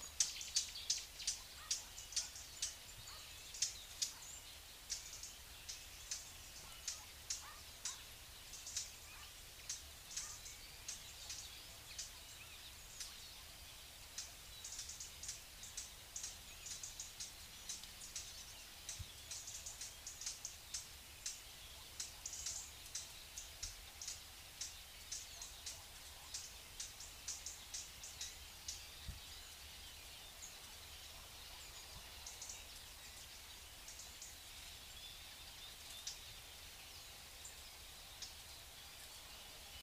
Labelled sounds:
Eurasian Blackcap (Sylvia atricapilla)
- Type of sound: call